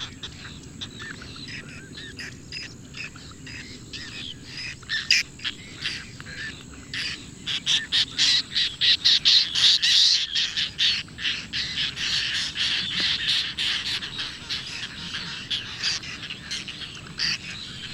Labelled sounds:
Whiskered Tern (Chlidonias hybrida)